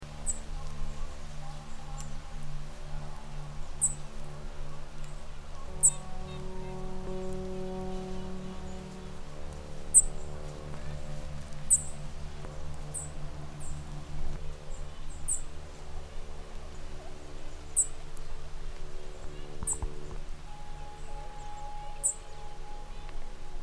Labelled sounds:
Savannah Sparrow (Passerculus sandwichensis)
- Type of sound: Recorded on a Marantz PMD661 recorder using a Sennheiser ME66 microphone. playback-used:no